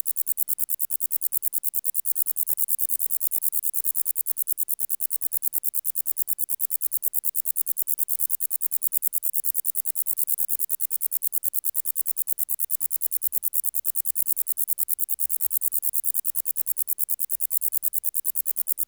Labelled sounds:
Croatian Meadow Bush-cricket (Bicolorana kraussi)
- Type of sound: calling song